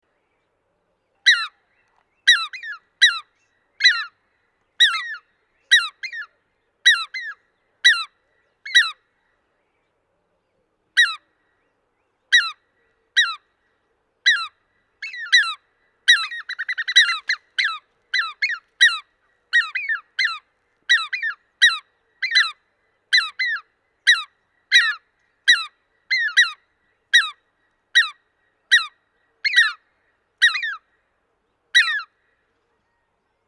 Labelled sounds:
Hemprich's Hornbill (Lophoceros hemprichii)
- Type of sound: call
- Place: Simbo Resort, Lake Langano, Ethiopia
- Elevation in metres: 1600
- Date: 2014-12-28 08:40
- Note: natural vocalization; calls from the same pair as in XC216053